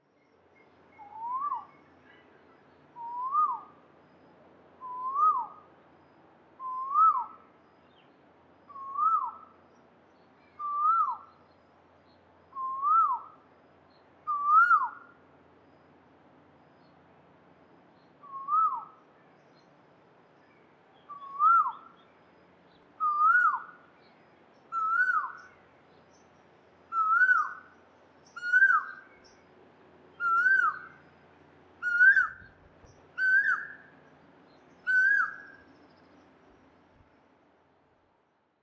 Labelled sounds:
Asian Koel (Eudynamys scolopaceus)
- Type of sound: song
- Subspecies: malayanus
- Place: Gardens Bay East, Singapore
- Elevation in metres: 5
- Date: 2022-07-01 17:30